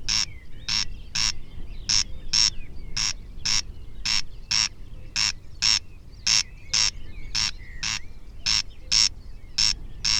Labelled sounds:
Corn Crake (Crex crex)
- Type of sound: song